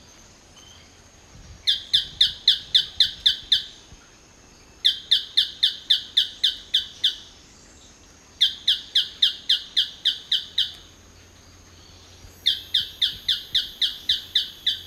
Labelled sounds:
Western Woodhaunter (Automolus virgatus)
- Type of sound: song